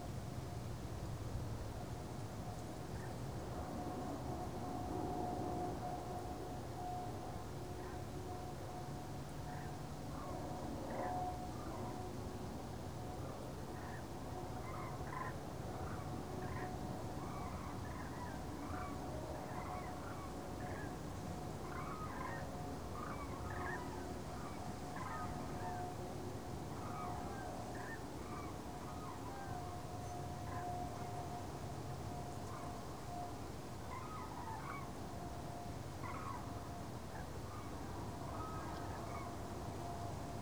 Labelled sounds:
Common Crane (Grus grus)
- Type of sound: flight call, nocturnal flight call
- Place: Arrondissement de la Rochelle (near Saint-Xandre), Charente-Maritime, Nouvelle-Aquitaine, France
- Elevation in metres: 20
- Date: 2023-11-23 05:14